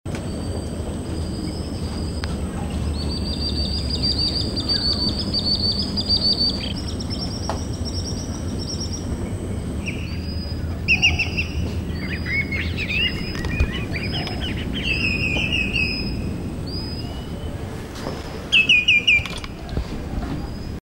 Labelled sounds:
Common Sandpiper (Actitis hypoleucos)
- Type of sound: call
- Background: common greenshank (Tringa nebularia)
- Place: Sungei Buloh Wetland Reserve, Singapore
- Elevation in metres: 10
- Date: 2017-03-25 11:30